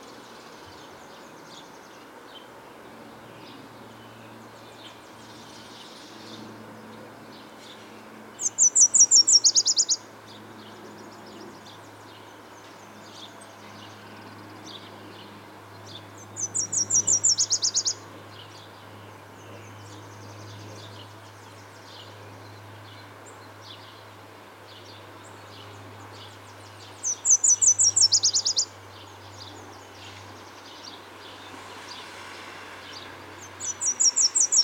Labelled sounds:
Nashville Warbler (Leiothlypis ruficapilla)
- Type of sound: song